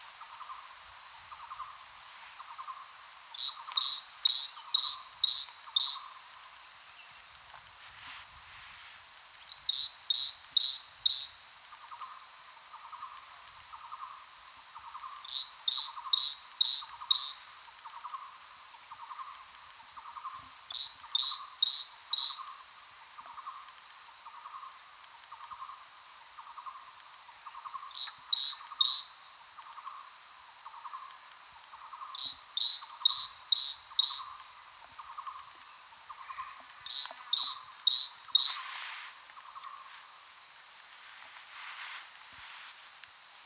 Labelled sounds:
Dalat Bush Warbler (Locustella idonea)
- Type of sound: song
- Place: Da Lat area, Lam Dong Province, Vietnam
- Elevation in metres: 1500
- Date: 2023-03-07 17:22